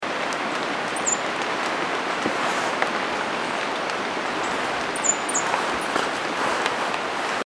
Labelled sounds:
Black-cheeked Warbler (Basileuterus melanogenys)
- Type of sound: call
- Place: Copey, Dota, San José, Costa Rica
- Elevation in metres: 2400
- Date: 2019-07-25 08:00